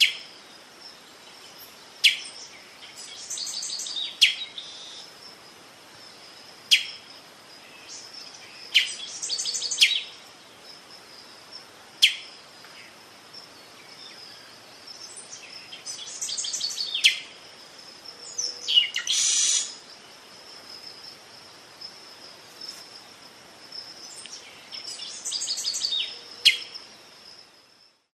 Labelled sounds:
Peruvian Meadowlark (Leistes bellicosus)
- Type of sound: call, song
- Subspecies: bellicosa
- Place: Reserva Natural La Ceiba (Zapotillo - Loja) Chaquiro, Ecuador
- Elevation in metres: 240
- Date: 2015-04-21 07:30